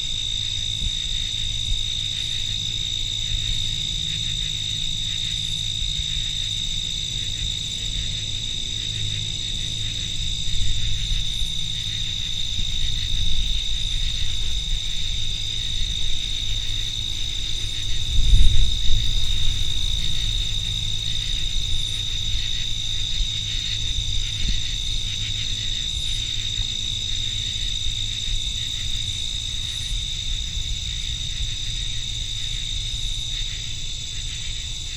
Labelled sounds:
Black-horned tree cricket (Oecanthus nigricornis)
- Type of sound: calling song